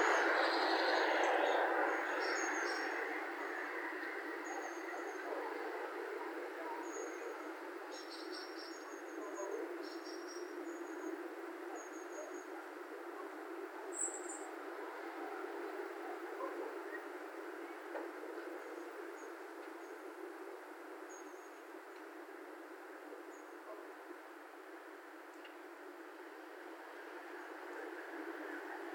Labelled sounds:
Long-tailed Tit (Aegithalos caudatus)